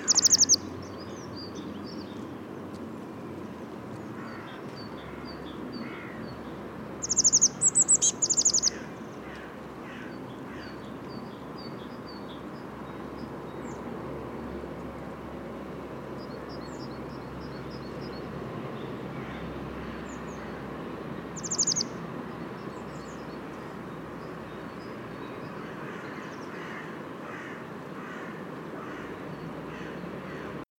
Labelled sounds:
Eurasian Blue Tit (Cyanistes caeruleus)
- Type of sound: song